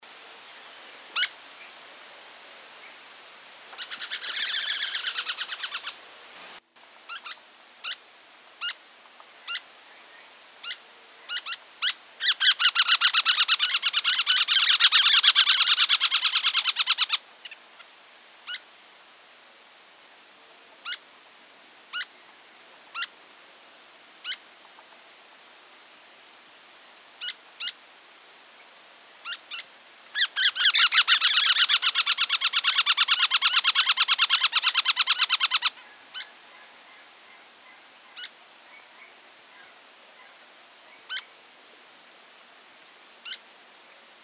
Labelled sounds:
Rusty-backed Spinetail (Cranioleuca vulpina)
- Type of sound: call, duet
- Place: Rio Araguaia, Parque Estadual do Cantão, Pium, Tocantins, Brazil
- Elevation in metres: 160
- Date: 1999-08-29 8:13
- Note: DCB 268-4e, natural and after play-back